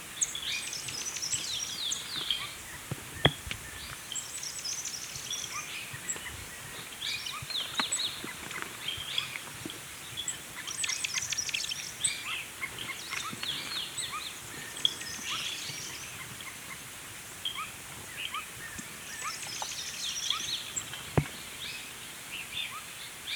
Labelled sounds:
Black Flowerpiercer (Diglossa humeralis)
- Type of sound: song